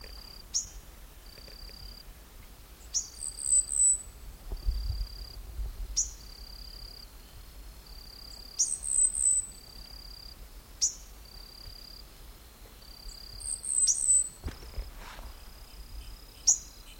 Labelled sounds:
Sulawesi Bush Warbler (Locustella castanea)
- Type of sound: song
- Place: Sulawesi; Lore Lindu NP, on the road to Anaso, Indonesia
- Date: 2000-04-03
- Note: Previously published on AVoCet as AV4864. Certainty: 100%. ID determined by: not specifically indicated; recordist normally sees birds recorded and indicates if any question. GPS: GeoHack